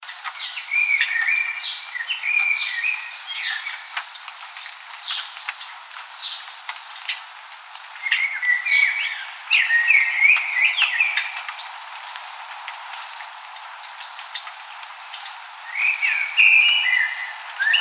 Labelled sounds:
Common Blackbird (Turdus merula)
- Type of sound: song
- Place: Augsburg, Vogelmauer 13, Germany
- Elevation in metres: 480
- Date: 2015-04-05
- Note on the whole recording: in neighbours garden -- sound was trapped